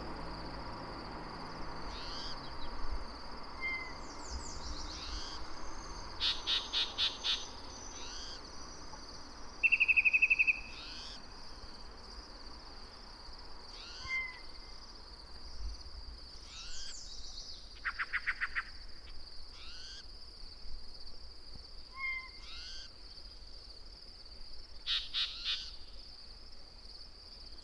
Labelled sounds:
Yellow-breasted Chat (Icteria virens)
- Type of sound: song